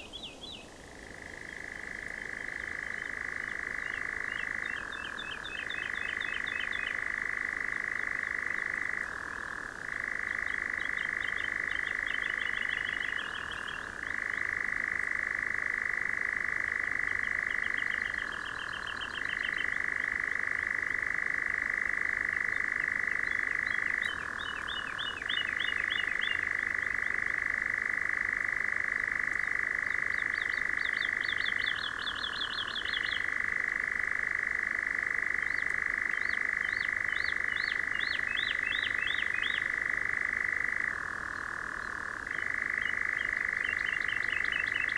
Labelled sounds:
European Nightjar (Caprimulgus europaeus)
- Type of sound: song